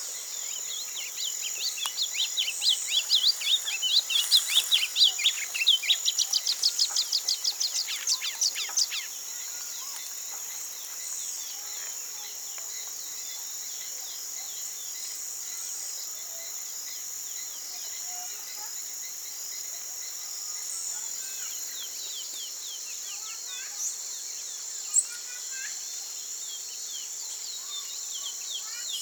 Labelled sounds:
Caqueta Seedeater (Sporophila murallae)